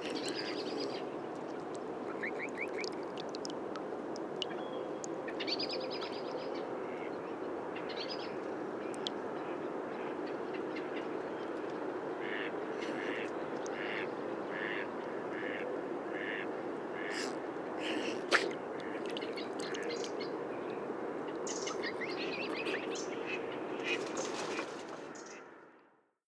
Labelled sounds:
Mute Swan (Cygnus olor)
- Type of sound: call